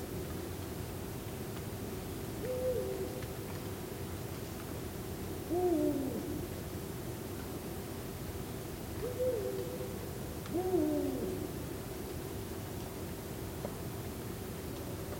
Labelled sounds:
Eurasian Eagle-Owl (Bubo bubo)
- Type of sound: song